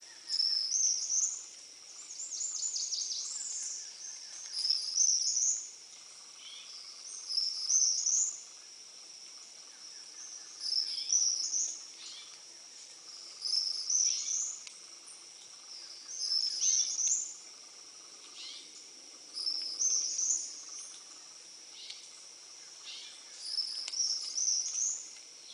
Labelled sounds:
Tropical Kingbird (Tyrannus melancholicus)
- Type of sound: song
- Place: Erechim, Rio Grande do Sul, Brazil
- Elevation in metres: 750
- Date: 2013-02-15 09:03